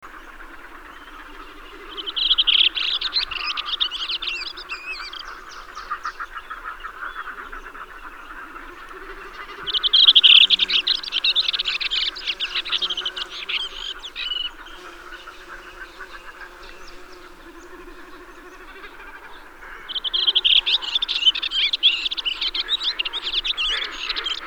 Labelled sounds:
Redwing (Turdus iliacus)
- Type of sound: flight call, song
- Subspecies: coburni
- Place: Northeast, Iceland
- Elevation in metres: 60
- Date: 1996-06-07